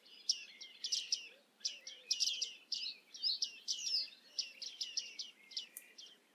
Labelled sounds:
Bearded Reedling (Panurus biarmicus)
- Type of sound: call
- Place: Oder-Spree (near Tauche), Brandenburg, Germany
- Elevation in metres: 40
- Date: 2020-06-07 07:03